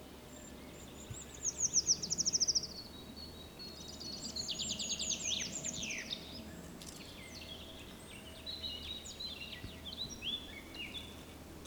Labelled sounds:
Eurasian Treecreeper (Certhia familiaris)
- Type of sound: song